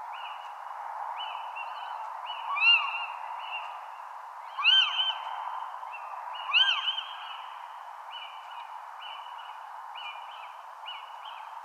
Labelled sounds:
Little Owl (Athene noctua)
- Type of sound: call